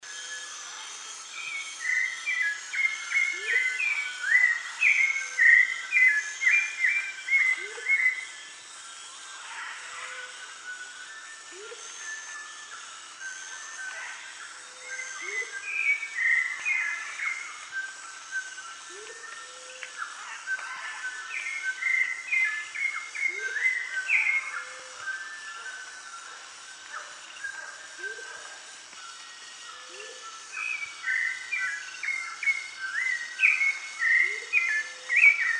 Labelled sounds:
Hauxwell's Thrush (Turdus hauxwelli)
- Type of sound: song
- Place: Parque Estadual Chandless, Santa Rosa do Purus, Acre, Brazil
- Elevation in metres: 250
- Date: 2008-08-06 18:40